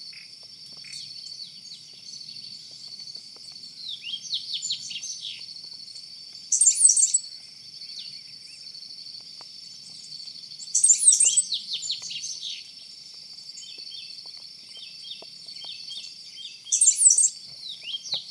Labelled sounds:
Sooty Grassquit (Asemospiza fuliginosa)
- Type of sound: song